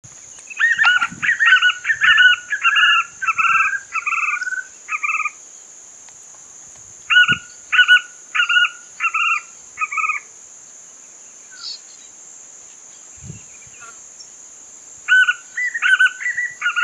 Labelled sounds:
White-eared Puffbird (Nystalus chacuru)
- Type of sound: song
- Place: Santa Rita do Novo Destino, Goiás, Chácara Jayrson, Brazil
- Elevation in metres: 500
- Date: 2018-02-05 14:03